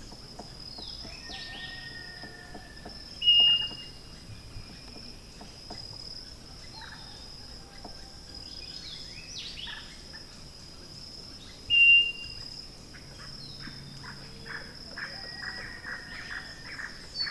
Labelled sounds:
Southern Nightingale-Wren (Microcerculus marginatus)
- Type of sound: song